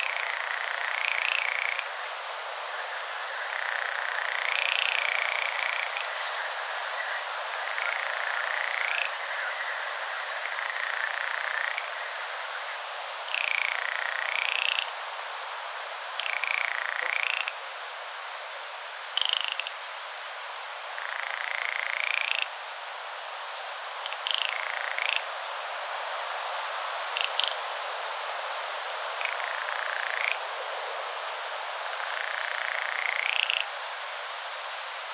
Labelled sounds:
Baillon's Crake (Zapornia pusilla)
- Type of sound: song